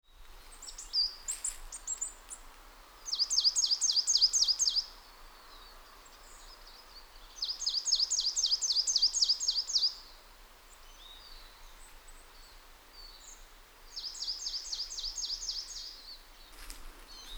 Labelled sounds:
Coal Tit (Periparus ater)
- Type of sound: call, song
- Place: Gmina Lipowiec Kościelny, mławski, mazowieckie, Poland
- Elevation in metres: 170
- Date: 2017-03-11 12:30